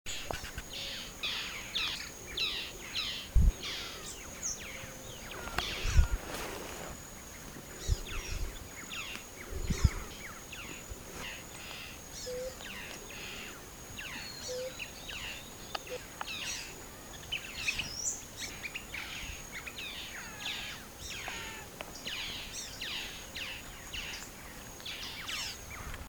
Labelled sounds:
Amazonian Streaked Antwren (Myrmotherula multostriata)
- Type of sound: call
- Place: Puerto Lopez, Meta, Colombia
- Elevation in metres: 170
- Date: 2013-03-05 07:00